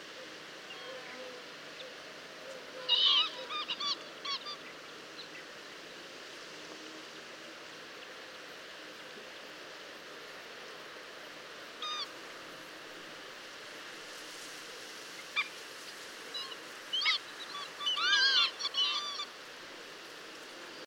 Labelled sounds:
Northern Lapwing (Vanellus vanellus)
- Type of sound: call